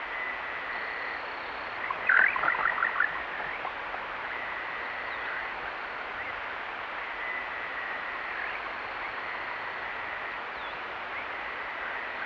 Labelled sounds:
Little Nightjar (Setopagis parvula)
- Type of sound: song
- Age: adult
- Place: Est. Francia, General José Ballivián, Departamento del Beni, Bolivia
- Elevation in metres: 170
- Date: 2022-09-12 05:05